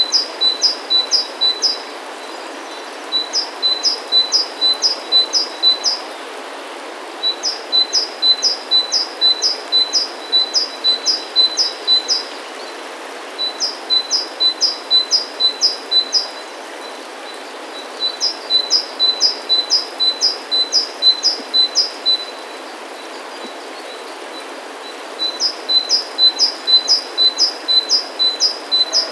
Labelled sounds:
Great Tit (Parus major)
- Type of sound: song